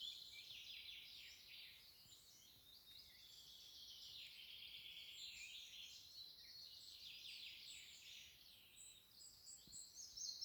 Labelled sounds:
Red-breasted Flycatcher (Ficedula parva)
- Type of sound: song